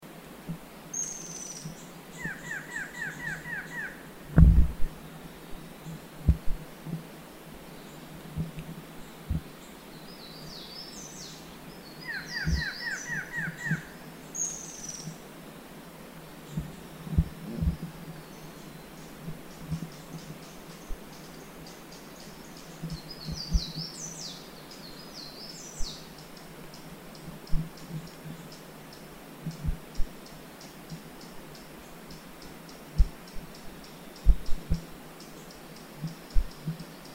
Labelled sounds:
White-throated Hummingbird (Leucochloris albicollis)
- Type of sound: call
- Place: Monte Alegre, Telêmaco Borba, Paraná, Brazil
- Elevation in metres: 850
- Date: 2011-07-25 07:00
- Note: FNJV 29611 - Casa da Floresta